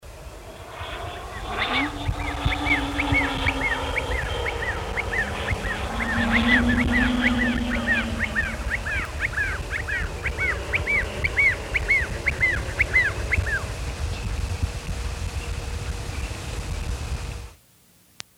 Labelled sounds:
Jameson's Snipe (Gallinago jamesoni)
- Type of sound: song
- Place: Imbabura: Intag: Laguna Cuicocha-Apuela road, Ecuador
- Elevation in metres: 3350
- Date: 1995-01-06 5:45